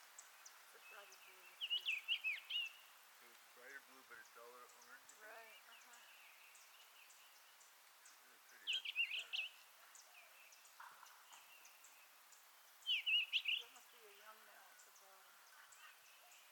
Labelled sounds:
Eastern Bluebird (Sialia sialis)
- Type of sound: song